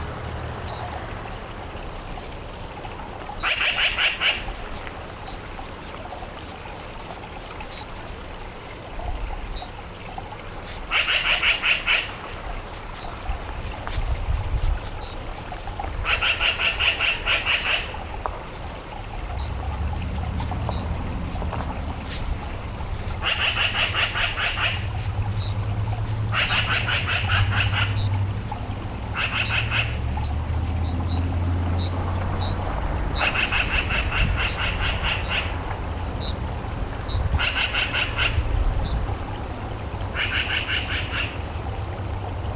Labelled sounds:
Black-billed Magpie (Pica hudsonia)
- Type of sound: call
- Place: Bobcat Ridge Natural Area, Larimer County, Colorado, United States
- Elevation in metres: 1700
- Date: 2016-01-02 13:00
- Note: Riparian creek in lower Rocky Mountain foothills. Recording amplified 4x